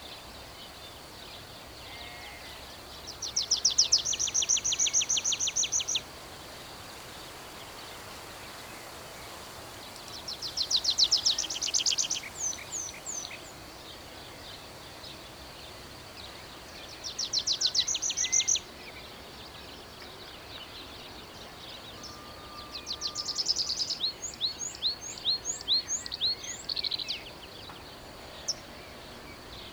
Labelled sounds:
Tree Pipit (Anthus trivialis)
- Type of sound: song